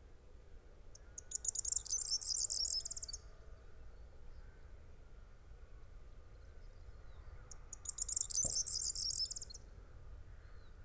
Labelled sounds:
Corn Bunting (Emberiza calandra)
- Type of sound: song